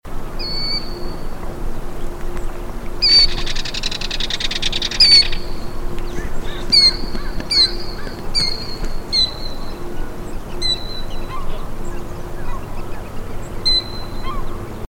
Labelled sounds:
Killdeer (Charadrius vociferus)
- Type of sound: call
- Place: Rocky Point Bird Observatory, Metchosin, Vancouver Island, BC, Canada
- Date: 2012-09-01 06:52